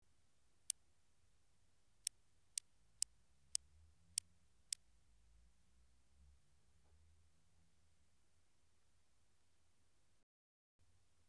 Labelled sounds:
Large Marsh Grasshopper (Stethophyma grossum)
- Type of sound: calling song, rivalry song
- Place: Buurserzand, Meueboersven, Netherlands
- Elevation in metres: 30
- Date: 1993-07-26